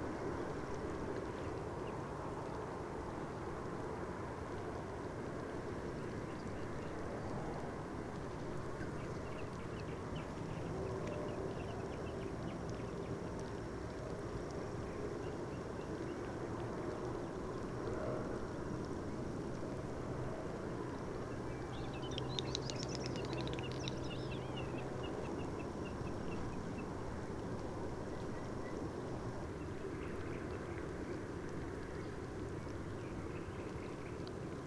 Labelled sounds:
Great Snipe (Gallinago media)
- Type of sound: song